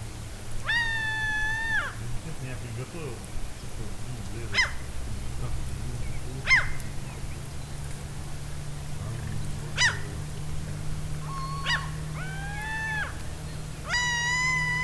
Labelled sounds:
Common Gull (Larus canus)
- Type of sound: call